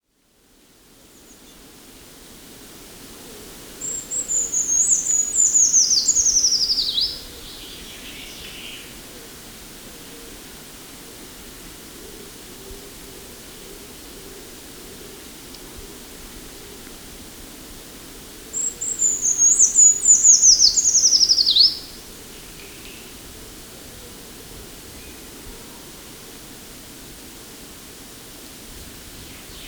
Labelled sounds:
Eurasian Treecreeper (Certhia familiaris)
- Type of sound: song
- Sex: male
- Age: adult
- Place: Viborg, Viborg Municipality, Central Denmark Region, Denmark
- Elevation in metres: 20
- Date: 2023-03-05 11:22